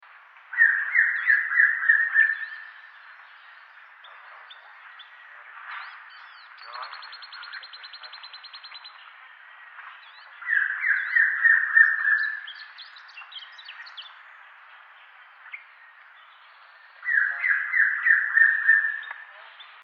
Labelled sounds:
Coquerel's Coua (Coua coquereli)
- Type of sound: Call
- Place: Zombitse NP, Toliara Prov., Madagascar
- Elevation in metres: 800
- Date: 2010-11-10 6:17